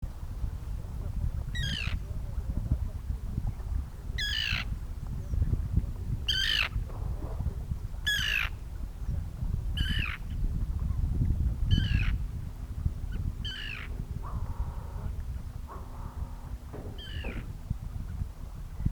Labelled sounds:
Common Tern (Sterna hirundo)
- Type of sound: flight call
- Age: adult
- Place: Tonya Avangardnaya, Kamyzyaksky District, Astrakhan Oblast, Russian Federation
- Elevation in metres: -30
- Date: 2023-09-09 08:00